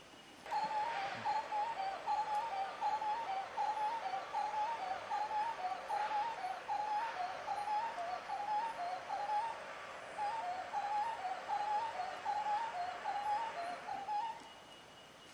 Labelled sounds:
Marbled Wood Quail (Odontophorus gujanensis)
- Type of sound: song
- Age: adult
- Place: Núcleo da VALE - Carajás, Parauapebas-PA, Pará, Brazil
- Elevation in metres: 650
- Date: 2023-09-11 13:54
- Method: in the hand